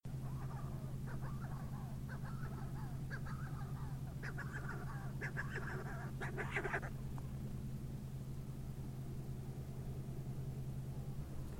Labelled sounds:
Manx Shearwater (Puffinus puffinus)
- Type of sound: call
- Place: Ards, Northern Ireland, United Kingdom
- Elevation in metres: 10
- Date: 2014-07-31 23:30
- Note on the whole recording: This recording was made during several hours spent at a colony (for more information - especially about the subtly different voices of males and females - please read the text accompanying XC189554). The circumstances of this recording need a short explanation. I was lying among Bracken and Himalayan Balsam and placed my recorder (Olympus LS11) at the mouth of an occupied burrow. I shone a torch inside the burrow and was just about able to see part of an adult. Was it alone? What was its sex? Did it have a chick or was it simply prospecting? I do not have answers to any of those questions - all of which have a bearing on the recorded vocals. The ground below me was 'alive' with sounds. Birds were calling from burrows everywhere. I could not see the burrows as they were among vegetation. At this stage of the evening more sound was coming from below ground than was being delivered from flying birds. However, as the night worn on, aerial callers became the main source of sound - possibly because their voices dominated the airwaves. Each burrow that had a tenant was not necessarily vocal. Hence, there was a randomness to where calls originated. I simply waited for sound to issue from the burrow featured in this recording. In the clip, an airborne male calls first. I did not see the bird as I was lying down. In fact, I'm assuming the male was in flight. Possibly it was on the ground. However, at 0:12, sounds commence from the burrow. From here on, all sounds come from the burrow. My great friend Neville McKee, who has studied the Manx Shearwaters on the Copeland Islands since at least 1960 (!) has commented: 'Underground breeders may murmur to the chick, which can give a little whispering soft hiss in reply. Breeders may also whisper to each other in the fairly rare event of both being in the burrow to feed the chick at the same time. All other underground calling is pair bonding between pre-breeders establishing ownership of the burrow. Sometimes there can be angry sounds due to breeders chasing out a non-breeding intruder. The muffled sound can become loud if the adult emerges from the burrow in an effort to drive away the intruder.' In light of Neville's comments, I am not sure what was behind the recorded calls. Other recordings of more easily interpreted calls are XC189581 and XC189554